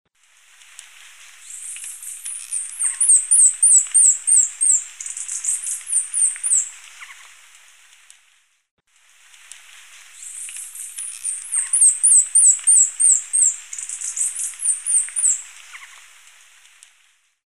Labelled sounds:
Speckled Hummingbird (Adelomyia melanogenys)
- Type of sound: call
- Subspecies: maculata
- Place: Pichincha: Tandayapa ridge 3 km SSW Tandayapa, Ecuador
- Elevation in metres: 2300